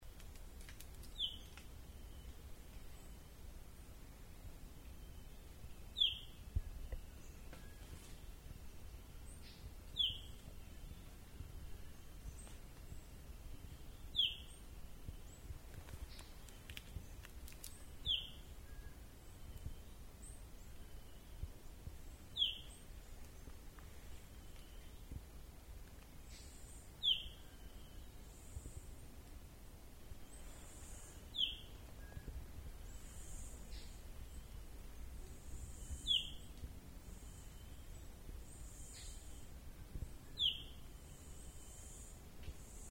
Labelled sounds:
Slaty-crowned Antpitta (Grallaricula nana)
- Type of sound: call
- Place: Rio Blanco Reserve. Manizales. Caldas, Colombia
- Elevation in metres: 2500
- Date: 2012-02-11 17:30